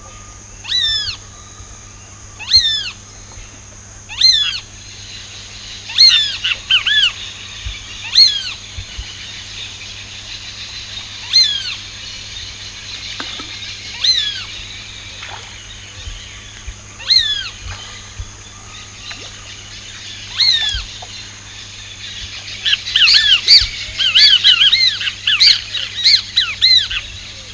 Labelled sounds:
Great Kiskadee (Pitangus sulphuratus)
- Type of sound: call
- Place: Cocha Cashu Biological Station, Manu National Park, Peru
- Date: 2001-09-18
- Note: calls then song in response to playback of calls. Habitat: Evergreen lowland forest, Cocha side: marshy areas fringing ox-bow lakes. Ref: CC8B450